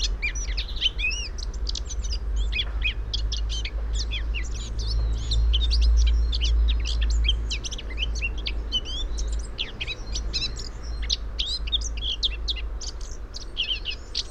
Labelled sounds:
Eurasian Blackcap (Sylvia atricapilla)
- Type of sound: song